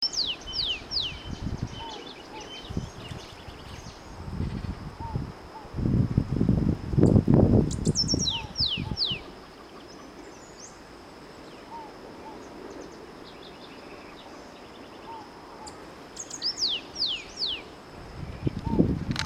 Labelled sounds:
Prevost's Ground Sparrow (Melozone biarcuata)
- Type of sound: song
- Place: Carretera frente a Las Anonas, Departamento de Francisco Morazán, Honduras
- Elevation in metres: 1400
- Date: 2017-07-01 07:00